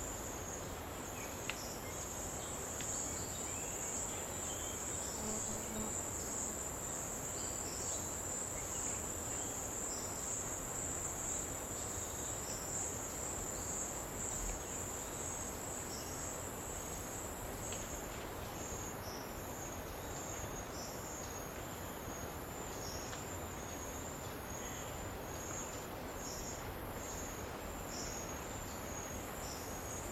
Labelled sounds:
Spot-backed Antbird (Hylophylax naevius)
- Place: Territorio Kofán, Cuenca alta de los ríos Rumiyaco y Ranchería-Maloca Taita Querubín, Colombia
- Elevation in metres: 900
- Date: 1998-09-23